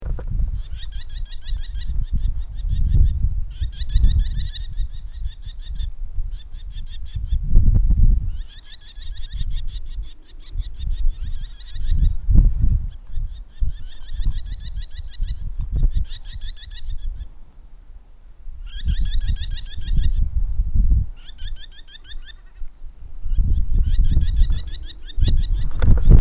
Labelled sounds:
Merlin (Falco columbarius)
- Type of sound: alarm call, call
- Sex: female, male
- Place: Shetland Islands, Scotland, United Kingdom
- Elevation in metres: 30
- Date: 2019-06-14 10:00
- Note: Calls from pair on territory; some wind noise in background